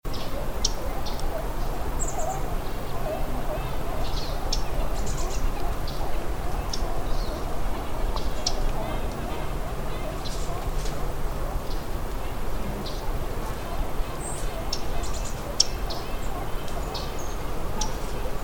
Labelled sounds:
Black-throated Grey Warbler (Setophaga nigrescens)
- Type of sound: call
- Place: Rocky Point Bird Observatory, Metchosin, Vancouver Island, BC, Canada
- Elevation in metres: 10
- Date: 2012-08-20 09:04
- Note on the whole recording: female-type plumage. Note COYE calls in background. Recorded on a Marantz PMD661 recorder using a Sennheiser ME66 microphone